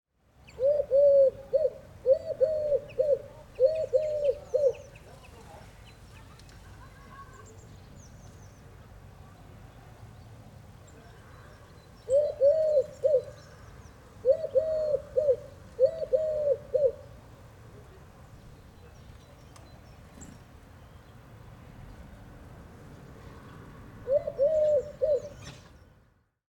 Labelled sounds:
Eurasian Collared Dove (Streptopelia decaocto)
- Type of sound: song
- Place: Cordes-sur-Ciel, Tarn, Occitanie, France
- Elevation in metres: 280
- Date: 2022-02-22 16:25
- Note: fr2 + stereo clippy em272